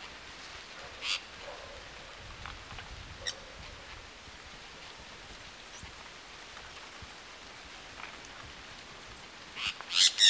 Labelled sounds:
Sulphur-breasted Parakeet (Aratinga maculata)
- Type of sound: alarm call